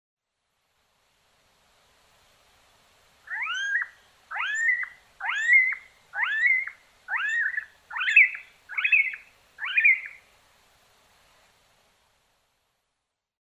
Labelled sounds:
Smooth-billed Ani (Crotophaga ani)
- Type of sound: call
- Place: Serrania de Acambuco, Tartagal, Salta, Argentina
- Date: 2005-06-30